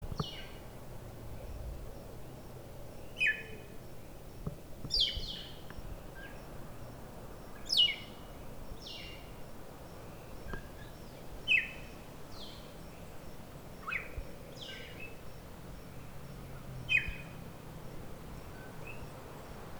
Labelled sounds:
Pearly-eyed Thrasher (Margarops fuscatus)
- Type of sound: song
- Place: Bosque Estatal Maricao, Puerto Rico
- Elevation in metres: 800
- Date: 2012-03-30 16:00